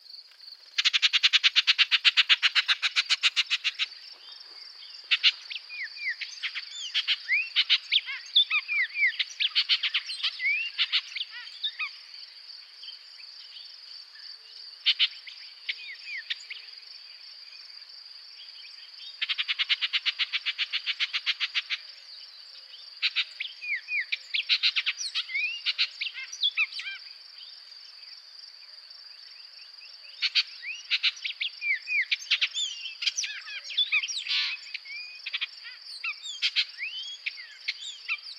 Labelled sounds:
Bullock's Oriole (Icterus bullockii)